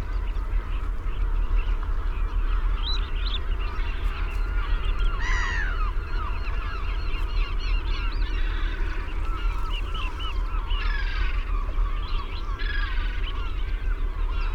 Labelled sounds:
Black-headed Gull (Chroicocephalus ridibundus)
- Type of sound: call